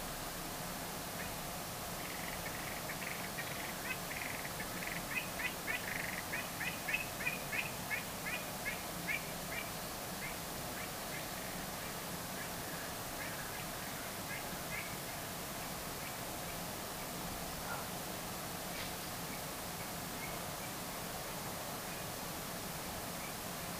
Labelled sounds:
Pied Avocet (Recurvirostra avosetta)
- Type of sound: call, flight call, nocturnal flight call
- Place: Rochefort, Charente-Maritime, Nouvelle-Aquitaine, France
- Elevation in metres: 10
- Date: 2023-05-13 04:45